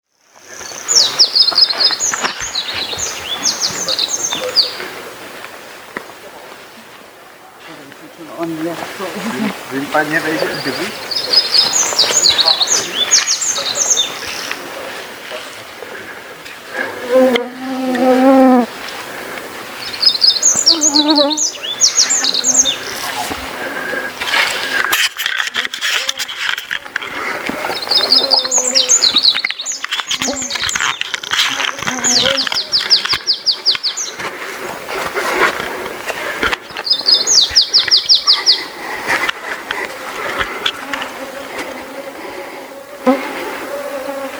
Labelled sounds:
Olive-backed Pipit (Anthus hodgsoni)
- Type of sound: song
- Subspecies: yunnanensis
- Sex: male
- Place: Milkovsky District, Kamchatka Krai, Russian Federation
- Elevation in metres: 150
- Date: 2019-06-22 16:30
- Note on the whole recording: Taiga on the way to Tolbachik. Singing from top of the tree